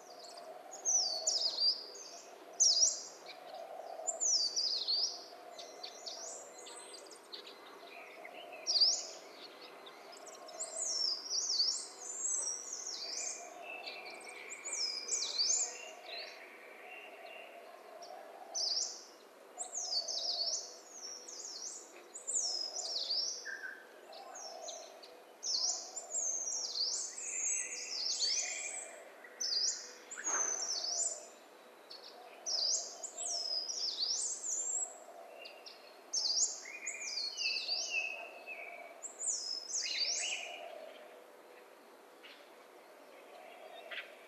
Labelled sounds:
Yellow-browed Warbler (Phylloscopus inornatus)